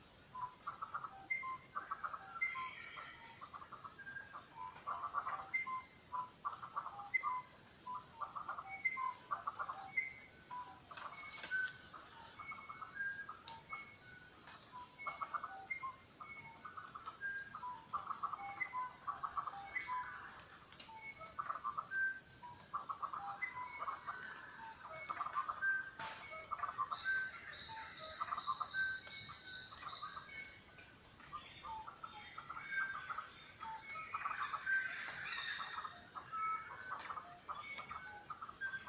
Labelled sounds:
Song Wren (Cyphorhinus phaeocephalus)
- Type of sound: call, song
- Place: Pipeline Road, Soberania National Park, Panama
- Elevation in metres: 70
- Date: 2020-08-04 08:34